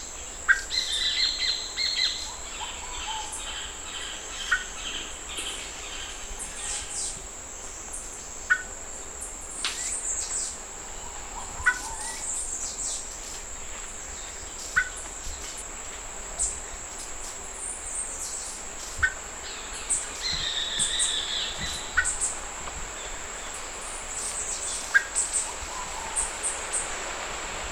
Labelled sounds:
White-necked Thrush (Turdus albicollis)
- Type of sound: call
- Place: Caracaraí, Roraima, Brazil
- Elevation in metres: 100
- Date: 2016-01-22 09:00